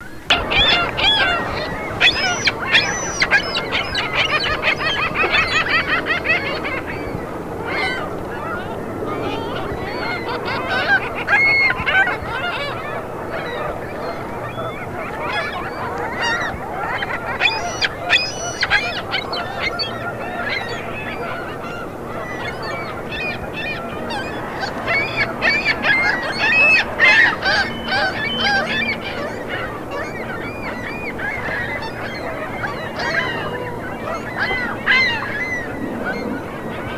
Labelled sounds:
Ring-billed Gull (Larus delawarensis)
- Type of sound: call
- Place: Michigan, Sterling SP, United States
- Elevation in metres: 175
- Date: 2007-03-15